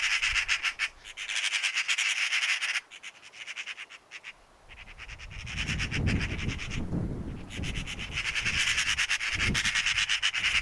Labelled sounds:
Eurasian Magpie (Pica pica)
- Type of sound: call